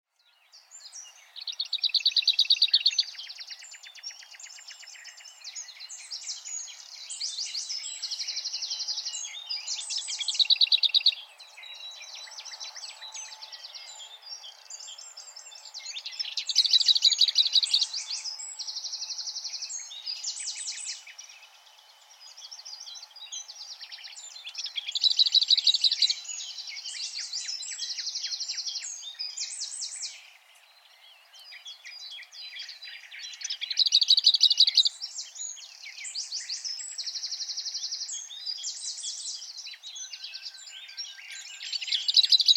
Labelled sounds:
Lesser Whitethroat (Curruca curruca)
- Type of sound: song
- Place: Waalsdorpervlakte, Meijendel, Wassenaar, ZH, Netherlands
- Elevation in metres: 4
- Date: 2014-04-23 05:55